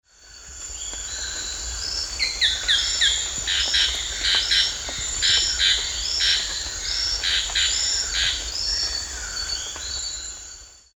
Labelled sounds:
Western Woodhaunter (Automolus virgatus)
- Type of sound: call, song
- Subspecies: assimilis
- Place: Esmeraldas: Colón, Río Ónzole, Ecuador
- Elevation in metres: 60